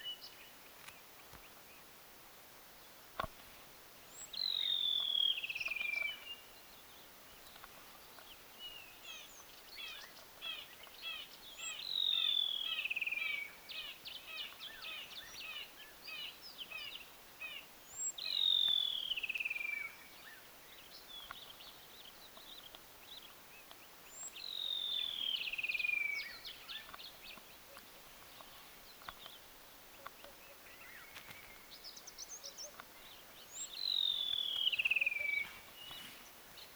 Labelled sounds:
African Rock Pipit (Anthus crenatus)
- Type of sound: song